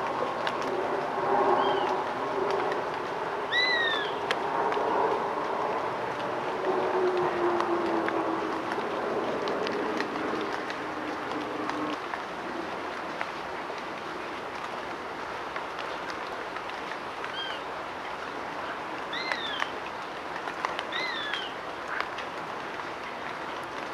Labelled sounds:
Eurasian Sparrowhawk (Accipiter nisus)
- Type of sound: call